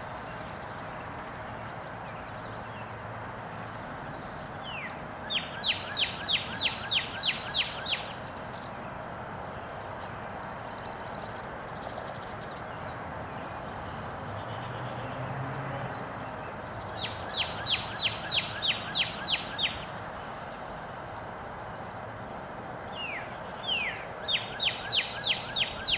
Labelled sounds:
Northern Cardinal (Cardinalis cardinalis)
- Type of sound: call